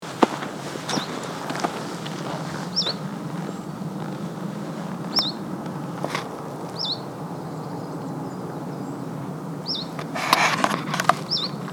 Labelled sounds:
Common Chiffchaff (Phylloscopus collybita)
- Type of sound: call
- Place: Maarn, Utrechtse Heuvelrug, Utrecht, Netherlands
- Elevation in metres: 30
- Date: 2016-10-10 12:30